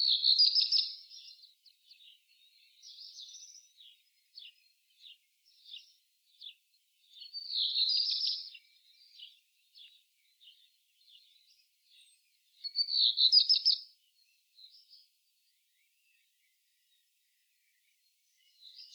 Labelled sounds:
Black Redstart (Phoenicurus ochruros)
- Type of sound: song